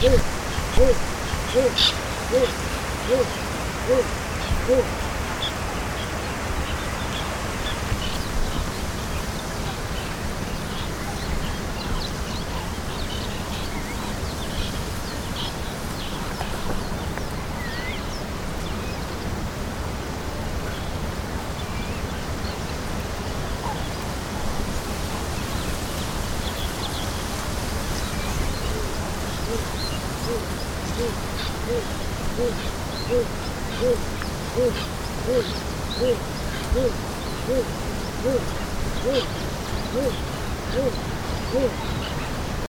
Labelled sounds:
Von Schrenck's Bittern (Ixobrychus eurhythmus)
- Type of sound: song